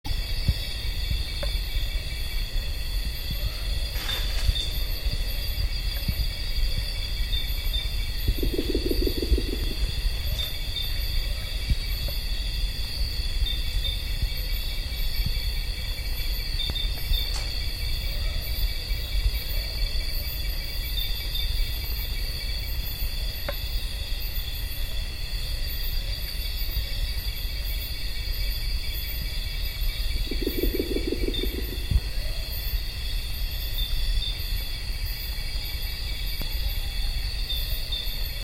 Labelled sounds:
Tawny-browed Owl (Pulsatrix koeniswaldiana)
- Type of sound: song
- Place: Viçosa, Minas Gerais, Brazil
- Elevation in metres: 800
- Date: 2012-08-08 20:00